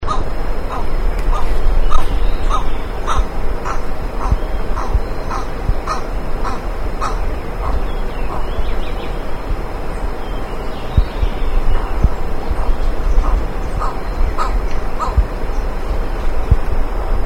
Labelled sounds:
Crimson-rumped Toucanet (Aulacorhynchus haematopygus)
- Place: FARALLON DE MEDINA, Colombia
- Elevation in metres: 1700
- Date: 2009-09-15 07:00